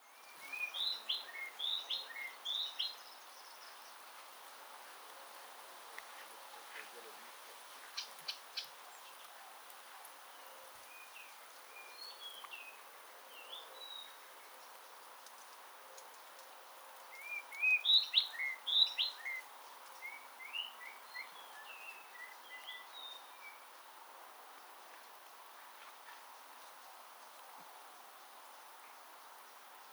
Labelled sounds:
Mountain Yellow Warbler (Iduna similis)
- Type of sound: song
- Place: Kijabe (forest remnant), Kenya
- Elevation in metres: 2600
- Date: 2018-09-09 14:30